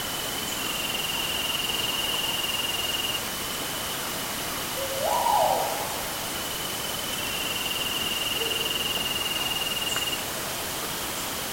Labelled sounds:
African Wood Owl (Strix woodfordii)
- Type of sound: call